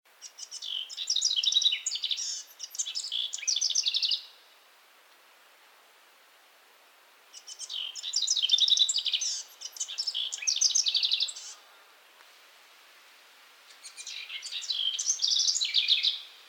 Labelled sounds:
House Wren (Troglodytes aedon)
- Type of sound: song
- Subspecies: parkmanii
- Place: Observatorio area, Sierra San Pedro Martir, Baja California, Mexico
- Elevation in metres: 2600
- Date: 2001-06-15 12:30